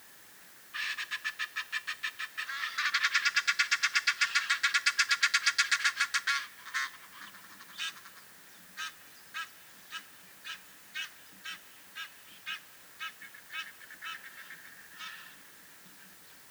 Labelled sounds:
Egyptian Goose (Alopochen aegyptiaca)
- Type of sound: call
- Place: Suedsee, Laupheim, Biberach, Tübingen, Baden-Württemberg, Germany
- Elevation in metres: 500
- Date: 2023-09-30 08:00